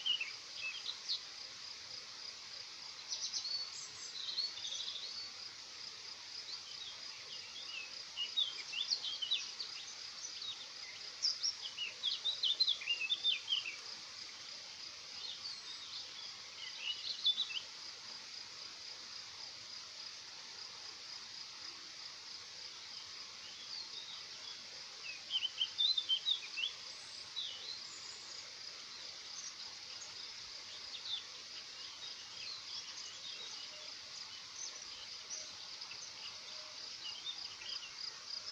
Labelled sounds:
Eurasian Blackcap (Sylvia atricapilla)
- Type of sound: song